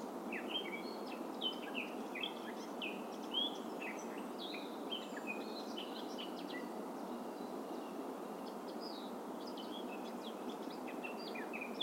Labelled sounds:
Eurasian Blackcap (Sylvia atricapilla)
- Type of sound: song